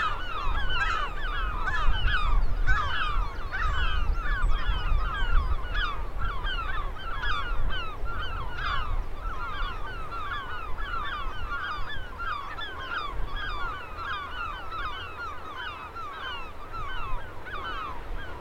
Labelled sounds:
European Herring Gull (Larus argentatus)